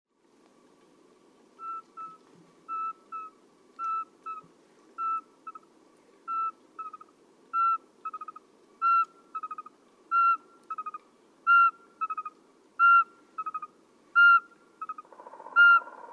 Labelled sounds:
Eurasian Pygmy Owl (Glaucidium passerinum)
- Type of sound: call
- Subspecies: passerinum
- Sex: male
- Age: adult
- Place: Gmina Stary Brus (near Kołacze), Powiat włodawski, Lubelskie, Poland
- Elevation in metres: 160
- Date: 2021-03-19 12:00